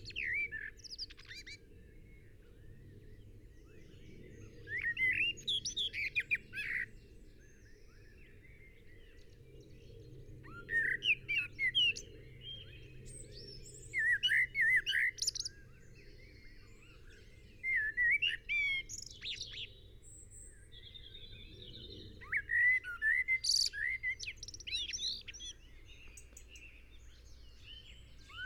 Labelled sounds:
Common Blackbird (Turdus merula)
- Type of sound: song